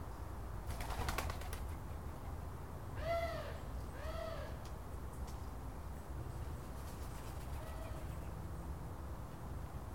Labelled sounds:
Eurasian Collared Dove (Streptopelia decaocto)
- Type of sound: alarm call
- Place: Amersfoort, Graaf Janlaan, Utrecht, Netherlands
- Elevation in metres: 10
- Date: 2018-11-10 09:00